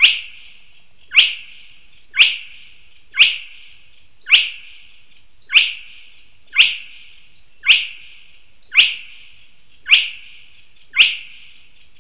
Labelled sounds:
Spotted Crake (Porzana porzana)
- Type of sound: song